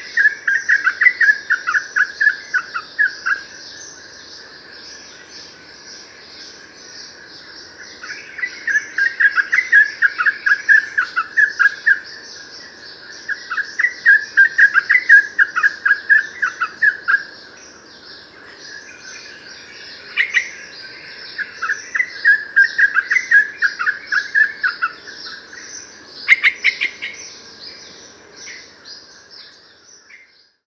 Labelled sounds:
Yellow-vented Bulbul (Pycnonotus goiavier)
- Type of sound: song